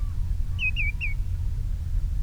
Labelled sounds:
Common Greenshank (Tringa nebularia)
- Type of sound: flight call
- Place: Mas d'Agon, Camargue, France
- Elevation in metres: 0
- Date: 2023-07-25 09:00